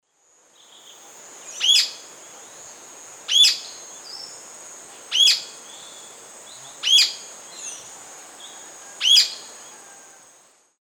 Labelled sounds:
Rufous-tailed Jacamar (Galbula ruficauda)
- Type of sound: call
- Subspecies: melanogenia
- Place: Esmeraldas: Playa de Oro, village and vicinity, Río Santiago, Ecuador
- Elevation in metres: 60